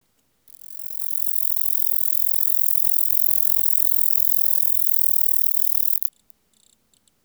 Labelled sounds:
Roesel’s Bush-cricket (Roeseliana roeselii)
- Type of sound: calling song
- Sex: male
- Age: adult
- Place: Susteren, near IJzerenbos, Netherlands
- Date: 1992-09-22
- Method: studio recording